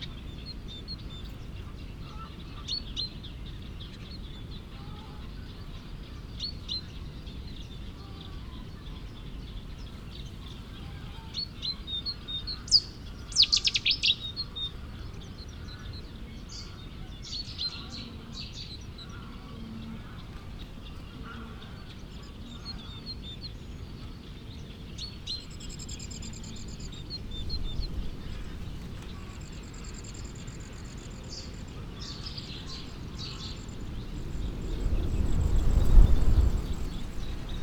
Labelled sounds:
Cetti's Warbler (Cettia cetti)
- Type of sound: song